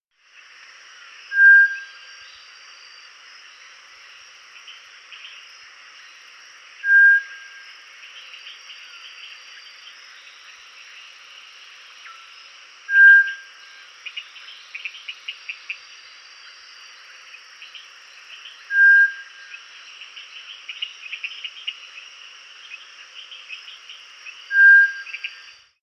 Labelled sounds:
Cinereous Tinamou (Crypturellus cinereus)
- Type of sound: song
- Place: Manu Amazonia Lodge, Cuzco, Peru
- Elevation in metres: 200
- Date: 2009-07-21 06:30
- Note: ID certainty 100%. (Archiv. tape 542 side A track 19 seq. A)